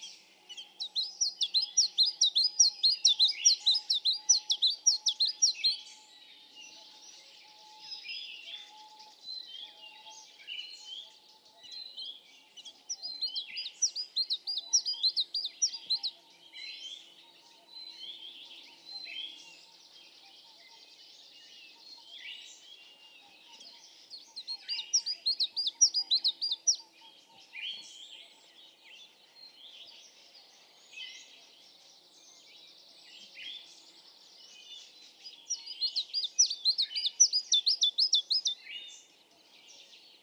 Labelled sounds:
Common Chiffchaff (Phylloscopus collybita)
- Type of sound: song